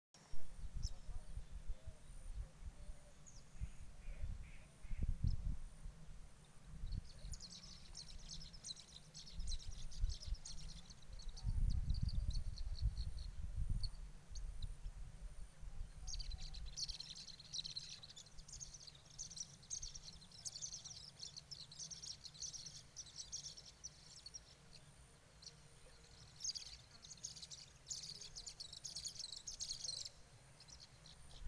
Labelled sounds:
Pied Kingfisher (Ceryle rudis)
- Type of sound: song
- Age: adult
- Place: Busiro, Wakiso, Central Region, Uganda
- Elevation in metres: 1100
- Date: 2019-12-28 17:00
- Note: A number of kingfishers right at the waterfront. Recording not modified. Birds perched on a wall